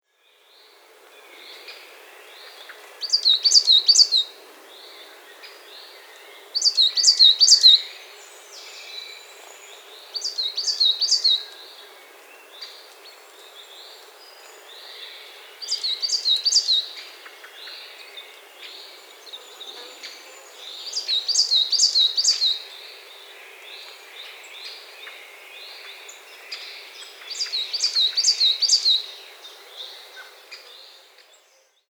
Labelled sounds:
Coal Tit (Periparus ater)
- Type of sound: song
- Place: Naturpark Stromberg-Heuchelberg, Baden-Württemberg, Germany
- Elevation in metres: 360
- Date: 2014-04-27
- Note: Singing right into my face while inspecting the human intruder (first two strophes in recording, several more in real life). Then moving on. Late afternoon